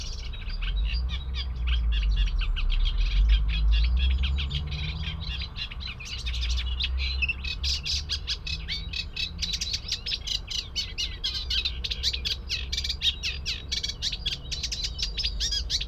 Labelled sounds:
Eurasian Reed Warbler (Acrocephalus scirpaceus)
- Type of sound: song
- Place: Houghton Regis, Central Bedfordshire, England, United Kingdom
- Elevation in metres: 130
- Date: 2005-05-21 06:01